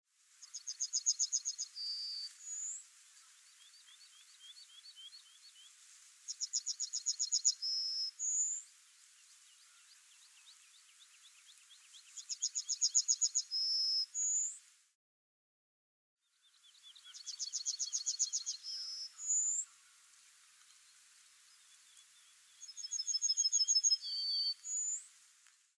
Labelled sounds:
Yellowhammer (Emberiza citrinella)
- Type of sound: song
- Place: Gmina Lelis (near Dąbrówka), ostrołęcki, Masovian Voivodeship, Poland
- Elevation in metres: 120
- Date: 2014-04-10 12:30